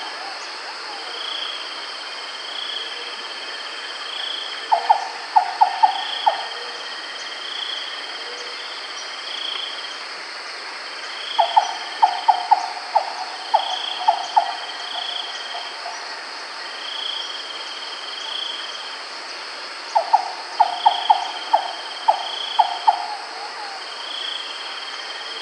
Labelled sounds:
Red-throated Barbet (Psilopogon mystacophanos)
- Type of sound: song